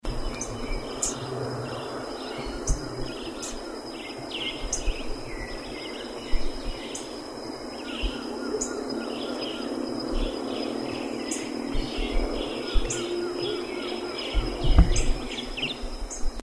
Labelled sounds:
Red Pileated Finch (Coryphospingus cucullatus)
- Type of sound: call
- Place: Garça, São Paulo, Brazil
- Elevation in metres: 650
- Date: 2010-10-31 08:00